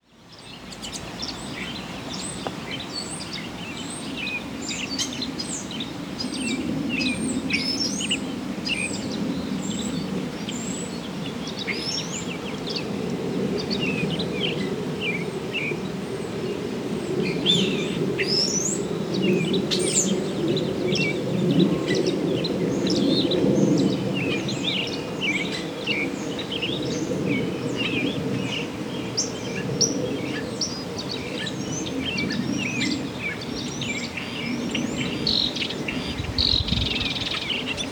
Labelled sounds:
Common Starling (Sturnus vulgaris)
- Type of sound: call, subsong
- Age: adult
- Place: Lyons, Boulder County, Colorado, United States
- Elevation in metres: 1700
- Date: 2022-06-03 14:04
- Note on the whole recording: High pitch jumble of notes while getting suet from feeder